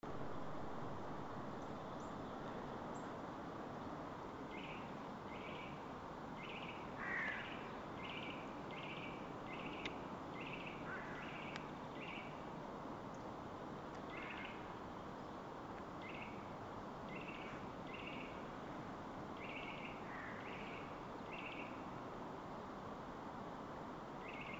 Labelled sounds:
Eurasian Nuthatch (Sitta europaea)
- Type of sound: song
- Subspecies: uralensis
- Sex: male
- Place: Cheboksary, gorod Cheboksary, Chuvashia, Russian Federation
- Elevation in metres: 150
- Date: 2013-04-06 08:30
- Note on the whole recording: Bird identified by photo. Migrated from the west to the Urals